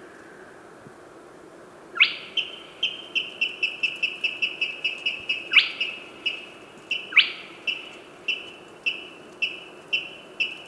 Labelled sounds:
Spotted Crake (Porzana porzana)
- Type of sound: song